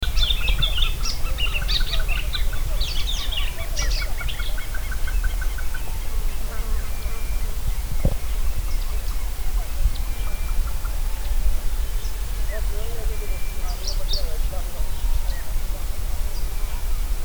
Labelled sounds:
Salvadori's Eremomela (Eremomela salvadorii)
- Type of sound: imitation, song
- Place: River Valley - Morro de Moco (ANGOLA BIRDING ROUTE), Angola
- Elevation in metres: 1700
- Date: 2021-08-29 08:40